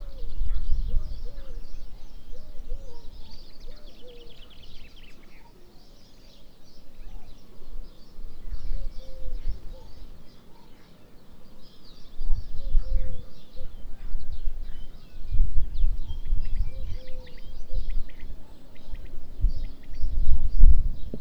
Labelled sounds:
Eurasian Collared Dove (Streptopelia decaocto)
- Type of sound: song
- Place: Quinta da Vinagreira, Angra do Heroísmo, Açores, Portugal
- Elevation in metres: 130
- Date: 2023-04-25 09:08